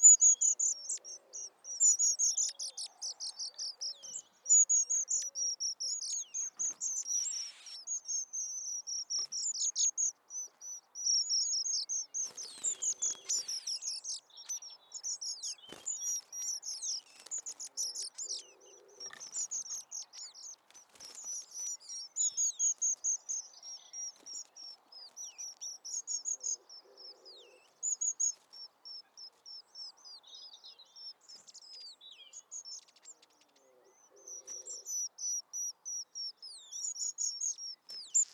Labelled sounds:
Long-tailed Tit (Aegithalos caudatus)